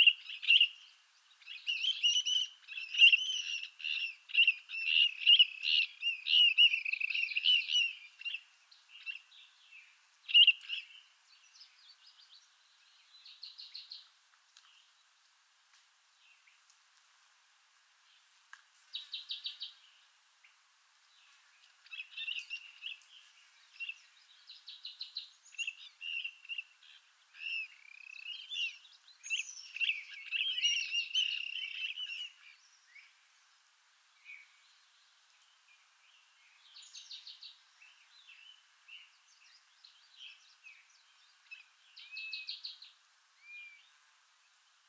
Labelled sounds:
Dusky-capped Flycatcher (Myiarchus tuberculifer)